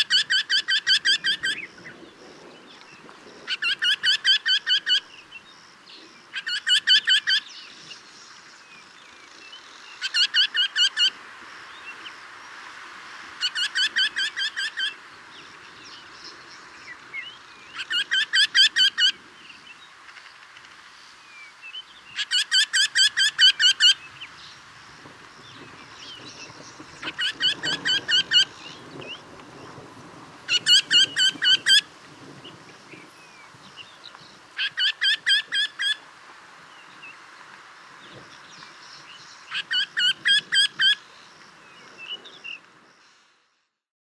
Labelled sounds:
Red-throated Wryneck (Jynx ruficollis)
- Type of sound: call